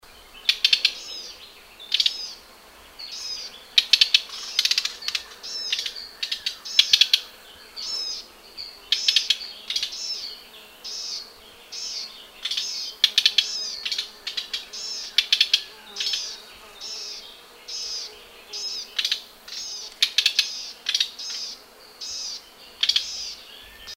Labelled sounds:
Malagasy Brush Warbler (Nesillas typica)
- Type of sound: call
- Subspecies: typica
- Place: Ranomafana National Park, Fianarantsoa, Madagascar
- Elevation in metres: 1100
- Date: 2013-12-23 10:30